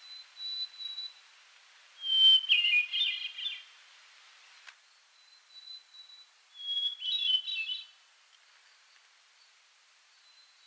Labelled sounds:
Hermit Thrush (Catharus guttatus)
- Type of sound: song